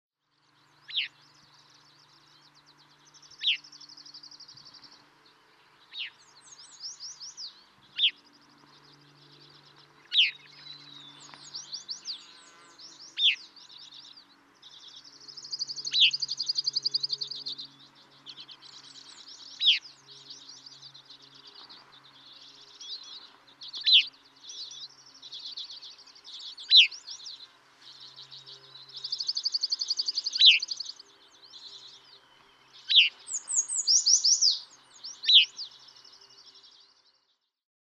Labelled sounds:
Grey-cheeked Thrush (Catharus minimus)
- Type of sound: call
- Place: Teller road, Nome, Alaska, United States
- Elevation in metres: 10
- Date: 2016-06-01 08:00